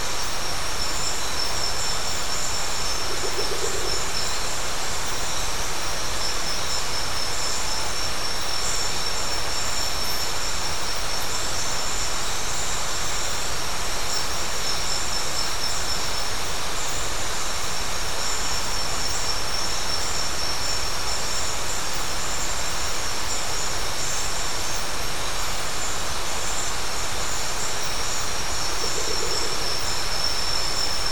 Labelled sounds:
Band-bellied Owl (Pulsatrix melanota)
- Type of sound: song